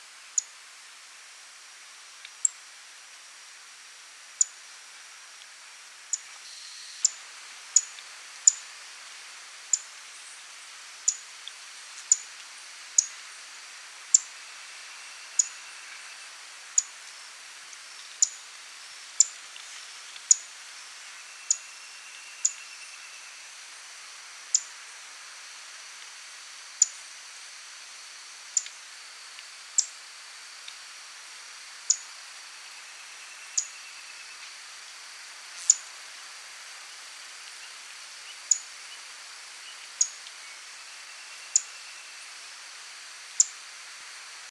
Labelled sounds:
Tropical Parula (Setophaga pitiayumi)
- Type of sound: call